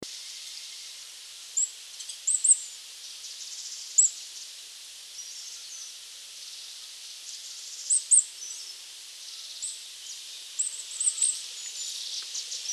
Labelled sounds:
Bar-tailed Treecreeper (Certhia himalayana)
- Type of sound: call
- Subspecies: himalayana
- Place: Devalsari, Uttarakhand, India
- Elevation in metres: 1850
- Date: 2018-03-17 13:08
- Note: Never easy to ID these birds in dark forests; quite confident of correctness here, though. Long-billed Certhias, rather bright in the face and cheeks. These are just contact calls, upped in volume, and with noise substantially reduced below 6kHz